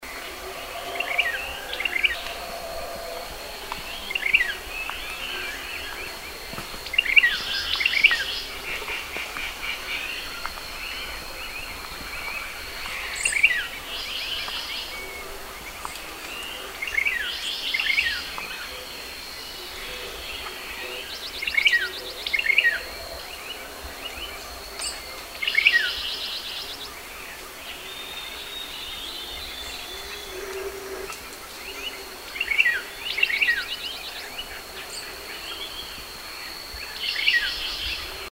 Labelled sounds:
White-bellied Wren (Uropsila leucogastra)
- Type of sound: song
- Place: Tikal National Park, old airstrip, Peten, Guatemala
- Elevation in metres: 240
- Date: 2013-03-11 07:30
- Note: Moving through thick understory next to the old airstrip